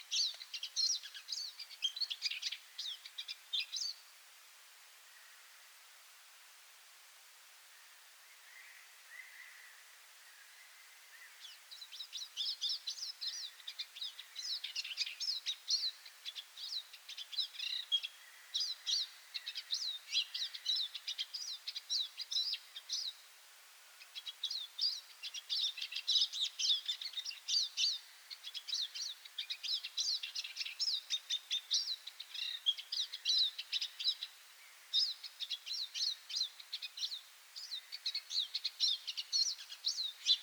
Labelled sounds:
Pine Siskin (Spinus pinus)